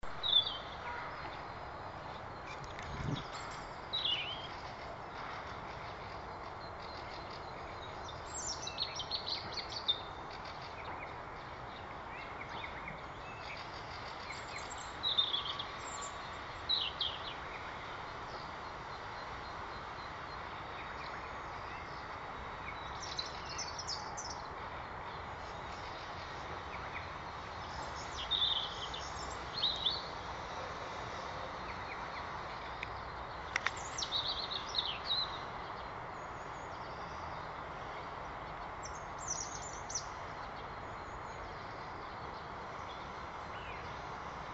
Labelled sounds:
European Robin (Erithacus rubecula)
- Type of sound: song
- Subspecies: tataricus
- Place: Cheboksary, gorod Cheboksary, Chuvashia, Russian Federation
- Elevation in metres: 160
- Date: 2013-04-18 13:00